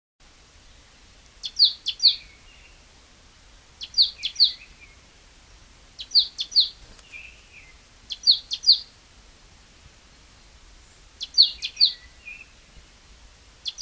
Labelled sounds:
Great Tit (Parus major)
- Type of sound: subsong
- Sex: male
- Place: Borovata gora, Strelcha, Pazardzhik Province, Bulgaria
- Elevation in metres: 480
- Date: 2015-03-04 17:57